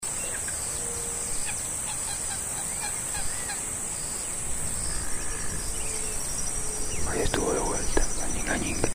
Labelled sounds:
Anhinga (Anhinga anhinga)
- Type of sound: call
- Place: Estacion Biologica Corrientes, San Cayetano (San Cosme), Corrientes, Argentina
- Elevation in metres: 60
- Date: 2011-12-14